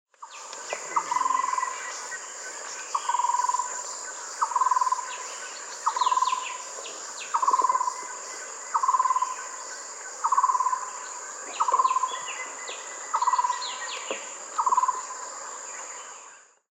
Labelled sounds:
Blue-throated Barbet (Psilopogon asiaticus)